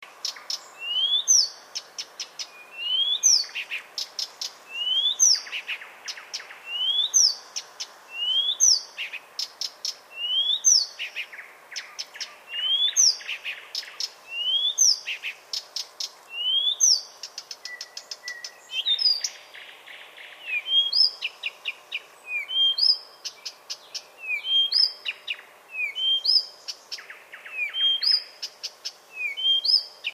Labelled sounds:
Blyth's Reed Warbler (Acrocephalus dumetorum)
- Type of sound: Song
- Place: Uppsala, Arike Fyris, Sweden
- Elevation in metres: 100
- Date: 2010-06-03 23:30